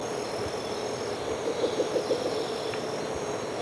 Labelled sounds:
Spectacled Owl (Pulsatrix perspicillata)
- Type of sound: song
- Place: Carajás, Airport area, Pará, Brazil
- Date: 2005-01-10 05:10
- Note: ID certainty 100%. (Archiv. tape 351 side A track 22 seq. A)